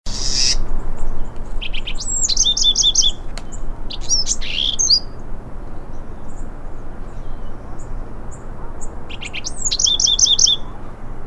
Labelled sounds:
Bewick's Wren (Thryomanes bewickii)
- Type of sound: call, song
- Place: Swan Lake, Victoria, Vancouver Island, BC, Canada
- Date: 2012-09-09 07:47